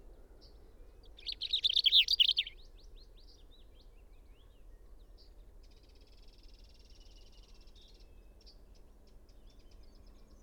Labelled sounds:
European Robin (Erithacus rubecula)
- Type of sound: song